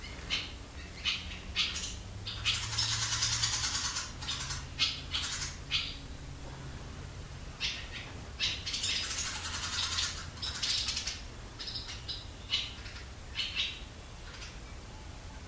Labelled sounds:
Barn Swallow (Hirundo rustica)
- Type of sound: song
- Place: Notre-Dame-de-l'Île-Perrot, Vaudreuil-Soulanges Regional County Municipality, Quebec, Canada
- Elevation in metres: 20
- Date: 2013-05-04 18:30
- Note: Three Barn Swallows seen under rooftop. Same individuals as XC132406